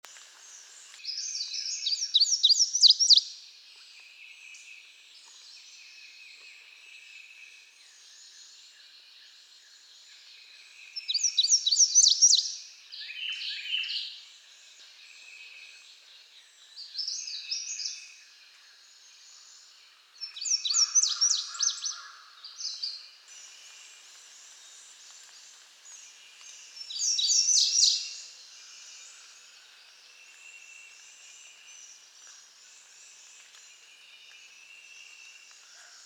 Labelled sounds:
Indigo Bunting (Passerina cyanea)
- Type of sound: song
- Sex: male
- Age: adult
- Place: Reelfoot National Wildlife Refuge, Tennessee, United States
- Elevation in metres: 100
- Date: 2023-05-12 07:24
- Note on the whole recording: interval altered at 0:24; individual no 1 of 2 recorded on this date